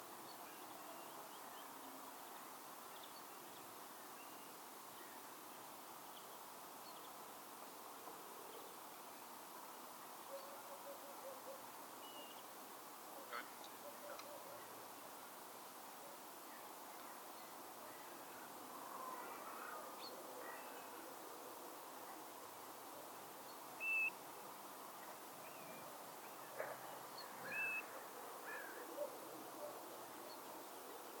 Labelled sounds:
European Golden Plover (Pluvialis apricaria)
- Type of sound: flight call
- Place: Kalmthout, Antwerpen, Vlaanderen, Belgium
- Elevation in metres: 20
- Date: 2020-09-18 08:00